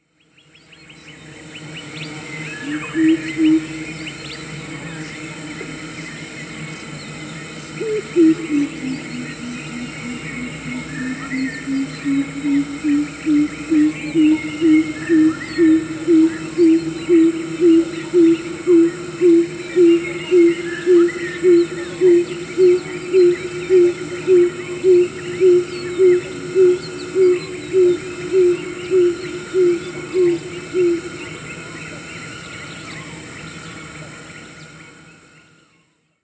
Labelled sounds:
Greater Coucal (Centropus sinensis)
- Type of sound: song
- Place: Taman Negara, Sungai Relau, Merapoh, Pahang, Malaysia
- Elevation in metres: 180
- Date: 2014-03-04 09:00